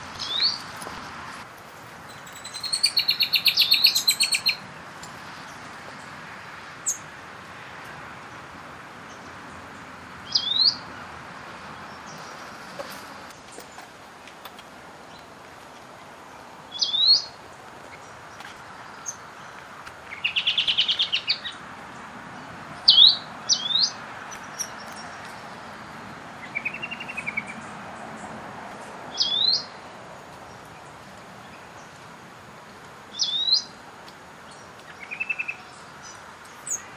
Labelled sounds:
Forest Elaenia (Myiopagis gaimardii)
- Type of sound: song
- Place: Setor Samambaia, mata seca, perto da UFG-Agronomia, Goiânia-Goiás, Brazil
- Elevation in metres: 750
- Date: 2019-06-24 15:40